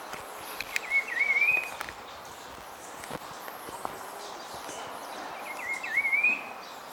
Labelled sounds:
Rufous-browed Peppershrike (Cyclarhis gujanensis)
- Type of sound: song
- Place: Museu de Biologia Professor Mello Leitão, Santa Teresa, Espírito Santo, Brazil
- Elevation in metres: 650
- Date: 2015-10-06 11:10